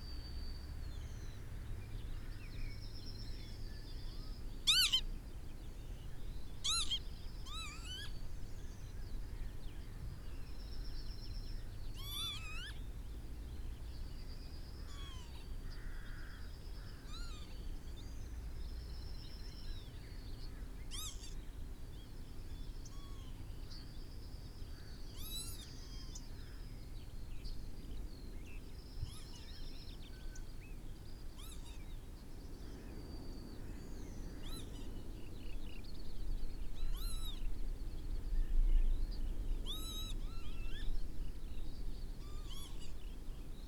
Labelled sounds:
Northern Lapwing (Vanellus vanellus)
- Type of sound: call